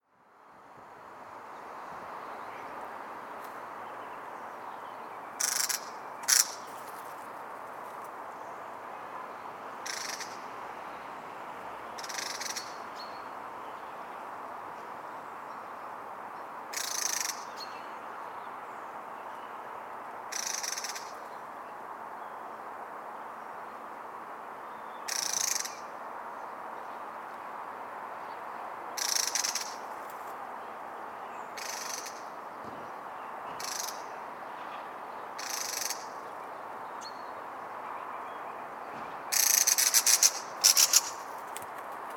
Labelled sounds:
Mistle Thrush (Turdus viscivorus)
- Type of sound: call
- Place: Ireland (near Waterford), Waterford City, County Waterford, Ireland
- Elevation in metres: 10
- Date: 2021-11-24 09:00